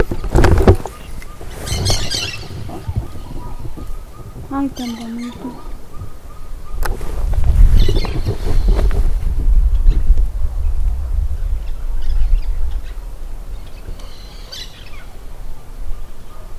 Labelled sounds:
Ferruginous Pygmy Owl (Glaucidium brasilianum)
- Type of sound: song
- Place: Aparta Hotel el Oasis, Taganga, Santa Marta, Magdalena, Colombia
- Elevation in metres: 140
- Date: 2017-01-05 08:30
- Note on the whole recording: An idividual was heard at dry forest i a alternative trail from Taganga to Bahia Concha. Recording distance was 15 meters aprox